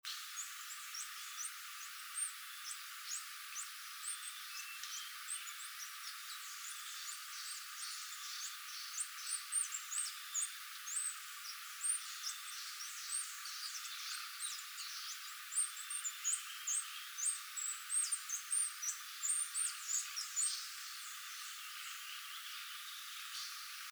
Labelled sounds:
Grey-chinned Hermit (Phaethornis griseogularis)
- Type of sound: song
- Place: Pava Negra Nature Reserve - Florencia, Caquetá., Colombia
- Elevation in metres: 1400
- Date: 2021-12-30 11:30